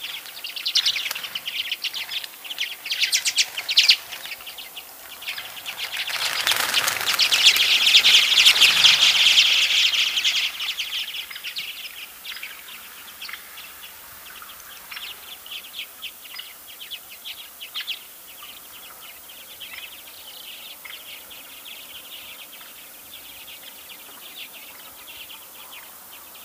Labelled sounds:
Common Redpoll (Acanthis flammea)